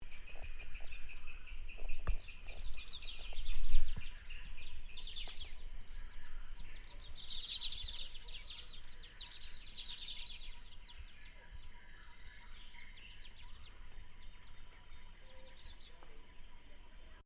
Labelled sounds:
Forest White-eye (Zosterops stenocricotus)
- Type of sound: call
- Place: BBPP Field Station, Moka, Bioko Sur, Equatorial Guinea
- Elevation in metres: 1400
- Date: 2013-11-20 17:00
- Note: Flock was foraging approximately two meters above the ground at the edge of Afromontane forest along a well-maintained trail. The birds were interacting and were frequently giving these contact calls. They were seen extremely well. Identified to ssp. by range and visuals